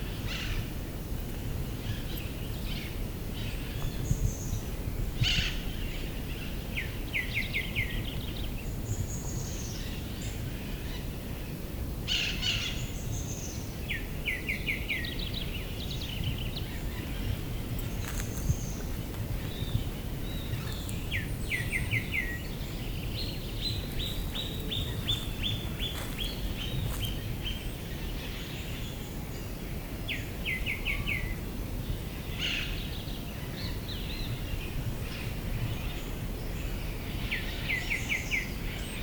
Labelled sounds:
White-winged Becard (Pachyramphus polychopterus)
- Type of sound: song